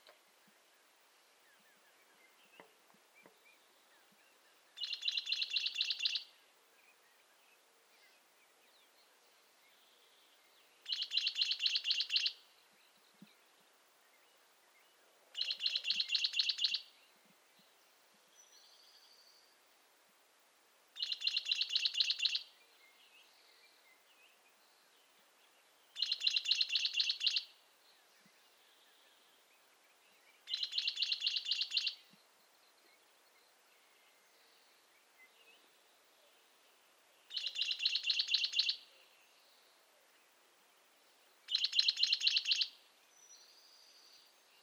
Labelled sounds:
Juniper Titmouse (Baeolophus ridgwayi)
- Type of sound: song